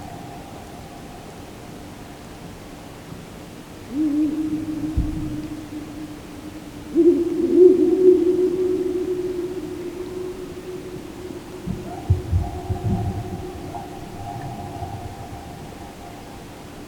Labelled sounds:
Ural Owl (Strix uralensis)
- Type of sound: song